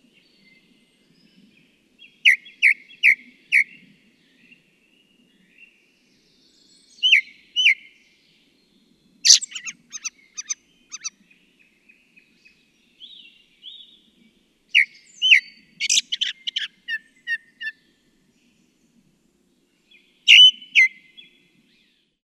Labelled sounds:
Ring Ouzel (Turdus torquatus)
- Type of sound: song